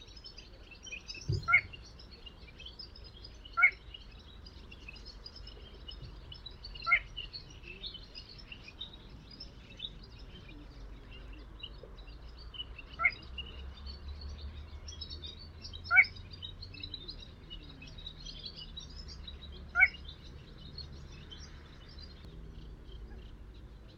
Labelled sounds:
Little Crake (Zapornia parva)
- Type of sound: song